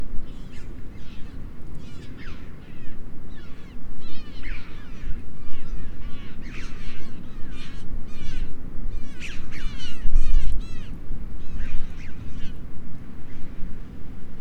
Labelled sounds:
Red-billed Chough (Pyrrhocorax pyrrhocorax)
- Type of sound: begging call, call
- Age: adult, juvenile
- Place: Cylch-y-Garn (near Rhyd-wyn), Isle of Anglesey, Wales, United Kingdom
- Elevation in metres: 10
- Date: 2022-06-19 14:05